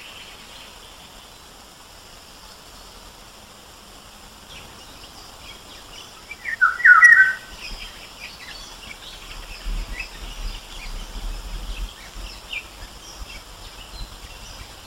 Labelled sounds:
Eurasian Golden Oriole (Oriolus oriolus)
- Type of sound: song